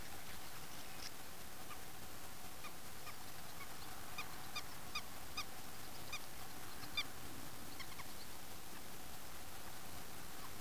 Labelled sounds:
Black-tailed Godwit (Limosa limosa)
- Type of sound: call, flight call
- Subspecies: islandica
- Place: Tacumshin Lake (East End), County Wexford, Ireland
- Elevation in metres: 0
- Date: 2023-08-23 06:00